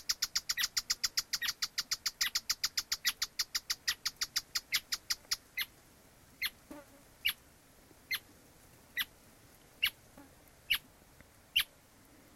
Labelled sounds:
Brasilia Tapaculo (Scytalopus novacapitalis)
- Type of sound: song